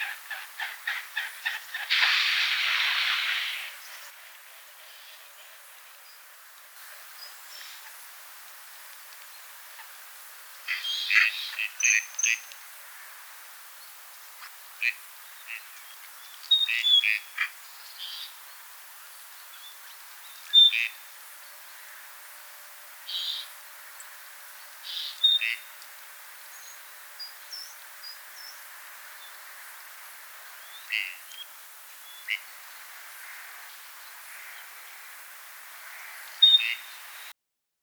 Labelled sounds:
Gadwall (Mareca strepera)